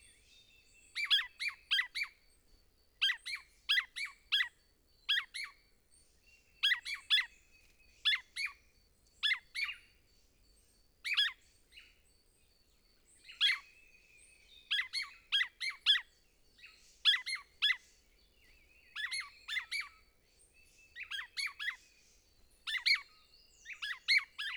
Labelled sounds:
Blue Manakin (Chiroxiphia caudata)